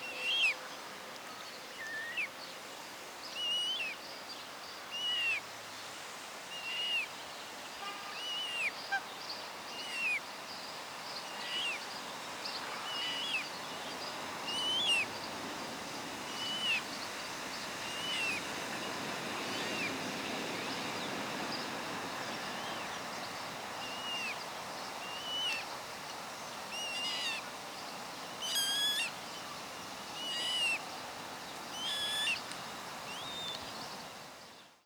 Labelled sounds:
Eurasian Coot (Fulica atra)
- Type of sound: begging call